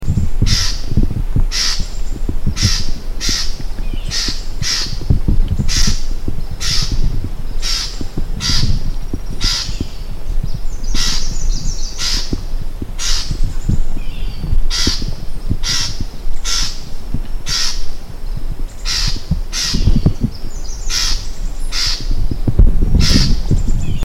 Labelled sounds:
Bay Wren (Cantorchilus nigricapillus)
- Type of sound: alarm call
- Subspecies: nigricapillus
- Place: Ecuador Mashpi Reserve turnoff, 9km past La Delicia, Pichincha, Ecuador
- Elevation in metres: 1320
- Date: 2009-07-16 10:10